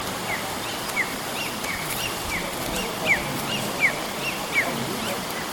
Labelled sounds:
Pacific Baza (Aviceda subcristata)
- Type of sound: call
- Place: Byfield, Australia
- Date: 2010-07-21 09:47